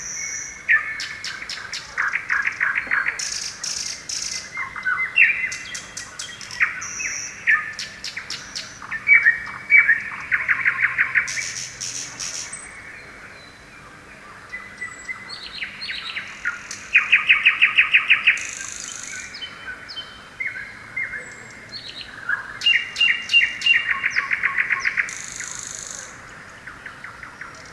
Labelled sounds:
Thrush Nightingale (Luscinia luscinia)
- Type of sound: song